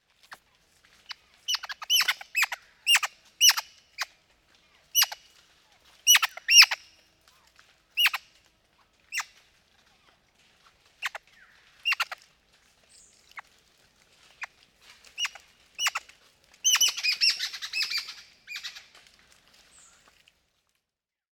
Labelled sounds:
Jungle Babbler (Argya striata)
- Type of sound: call
- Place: Bardia National Park, Bheri, Mid-Western Region, Nepal
- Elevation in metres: 160
- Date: 2013-01-09 10:00